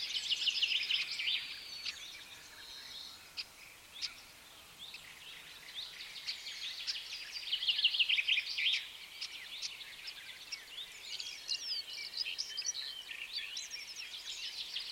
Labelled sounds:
Red-backed Shrike (Lanius collurio)